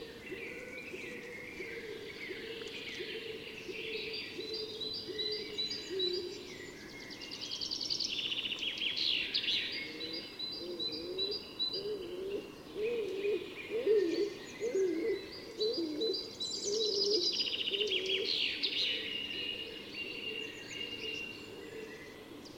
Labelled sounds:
Stock Dove (Columba oenas)
- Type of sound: Song